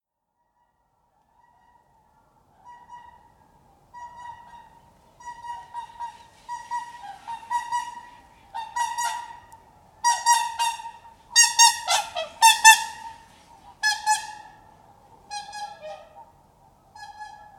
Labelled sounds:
Whooper Swan (Cygnus cygnus)
- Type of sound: flight call
- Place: Umeå stad, Västerbottens län, Sweden
- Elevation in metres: 10
- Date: 2020-03-29 08:00